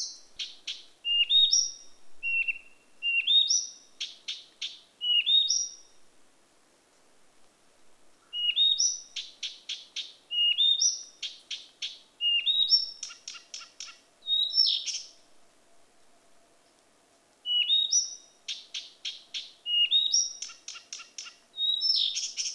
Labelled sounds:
Blyth's Reed Warbler (Acrocephalus dumetorum)